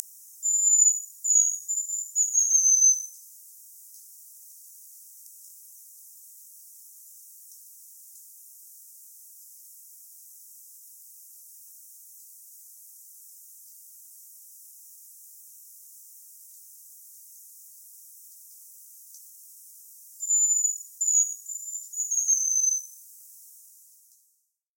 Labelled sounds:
Hazel Grouse (Tetrastes bonasia)
- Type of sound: song
- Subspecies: styriacus
- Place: Habkern, Interlaken District, Canton of Bern, Switzerland
- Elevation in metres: 1300
- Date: 2014-04-17 10:30
- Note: possibly same bird as XC129584 from last year holding a different territory! Subalpine coniferous (pine & spruce) forest with extensive herb layer and peat bogs